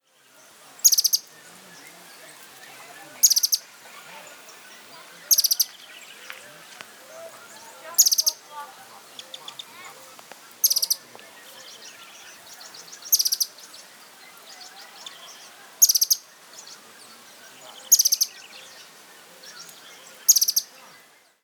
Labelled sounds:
White-crested Tyrannulet (Serpophaga subcristata)
- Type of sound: song
- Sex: male
- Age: adult
- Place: Igarapé, Igarapé, Minas Gerais, Brazil
- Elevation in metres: 800
- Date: 2019-08-11 11:06